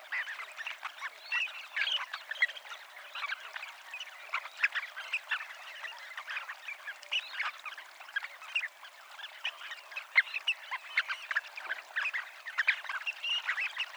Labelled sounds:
Dunlin (Calidris alpina)
- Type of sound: call